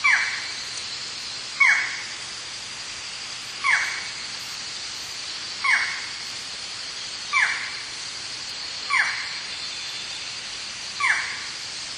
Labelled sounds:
Barred Forest Falcon (Micrastur ruficollis)
- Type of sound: call